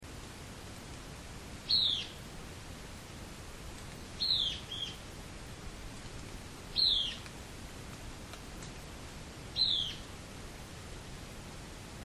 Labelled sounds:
Euler's Flycatcher (Lathrotriccus euleri)
- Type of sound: call
- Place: PARNA da Lagoa do Peixe, Tavares, Rio Grande do Sul, Brazil
- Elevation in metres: 0
- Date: 2011-09-20 11:00